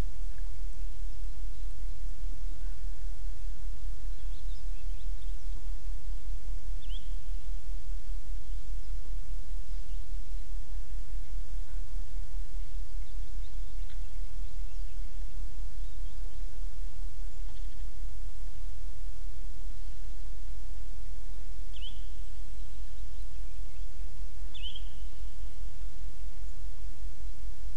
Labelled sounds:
Spotted Redshank (Tringa erythropus)